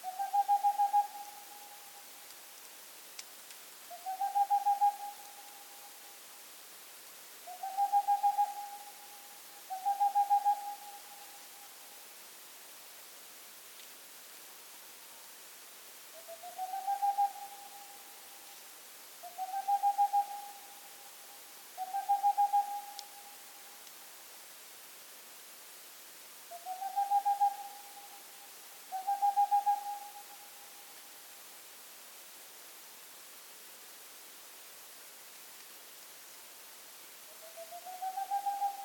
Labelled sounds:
Boreal Owl (Aegolius funereus)
- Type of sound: song